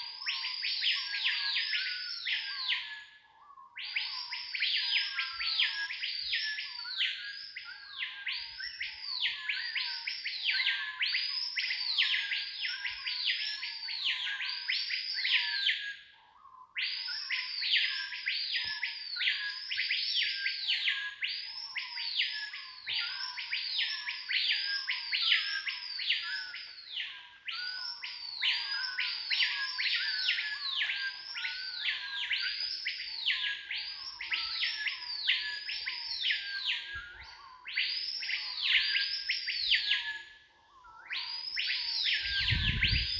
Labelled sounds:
Screaming Piha (Lipaugus vociferans)
- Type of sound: song